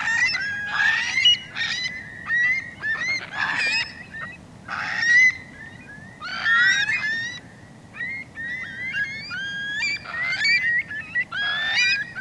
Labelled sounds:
Eurasian Curlew (Numenius arquata)
- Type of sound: nocturnal flight call